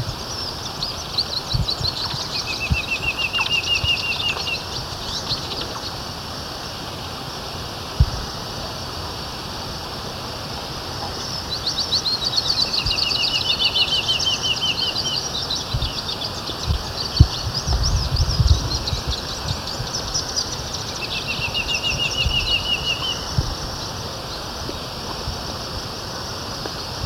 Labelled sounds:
Yellow-cheeked Becard (Pachyramphus xanthogenys)
- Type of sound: song